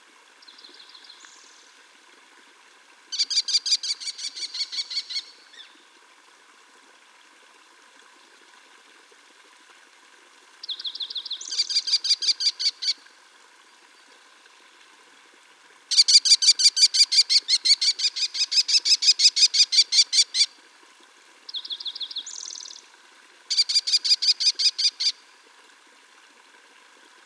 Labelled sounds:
American Kestrel (Falco sparverius)
- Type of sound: call